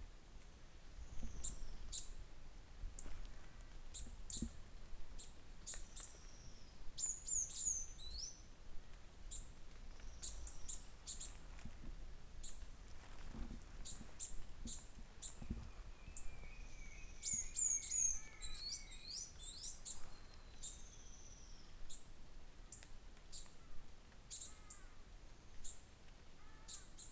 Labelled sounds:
Chestnut-headed Tanager (Thlypopsis pyrrhocoma)